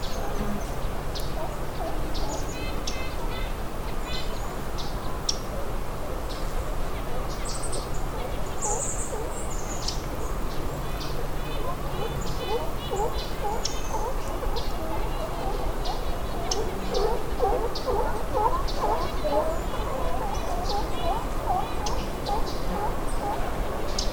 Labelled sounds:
Black-throated Grey Warbler (Setophaga nigrescens)
- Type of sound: call